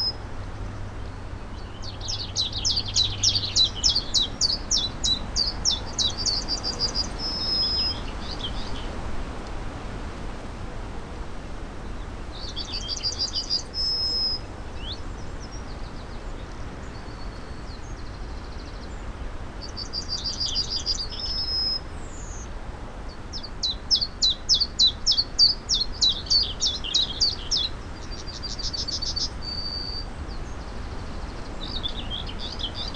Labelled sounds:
Common Chiffchaff (Phylloscopus collybita)